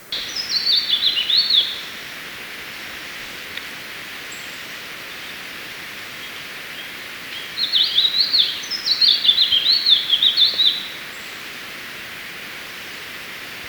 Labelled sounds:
Lompobattang Leaf Warbler (Phylloscopus sarasinorum)
- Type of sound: song
- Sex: male
- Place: Lore Lindu National Park, Sulawesi, Indonesia
- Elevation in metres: 1900
- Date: 1997-08-08
- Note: Low-frequency filtered. Bird not seen, Id not 100%!